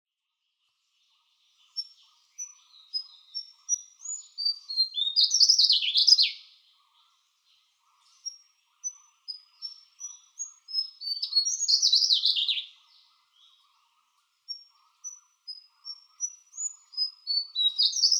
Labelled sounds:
Slaty-bellied Tesia (Tesia olivea)
- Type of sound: song
- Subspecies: chiangmaiensis
- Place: Tambon Khlong Nam Lai, Amphoe Khlong Lan, Chang Wat Kamphaeng Phet, Thailand
- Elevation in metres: 1300
- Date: 2016-02-20 08:00